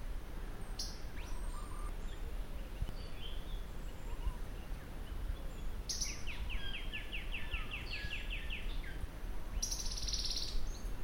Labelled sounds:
Buff-banded Thicketbird (Cincloramphus bivittatus)
- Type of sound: call